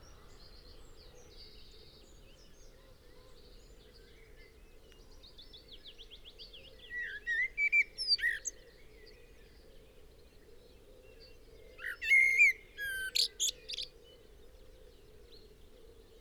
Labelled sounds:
Common Blackbird (Turdus merula)
- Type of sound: song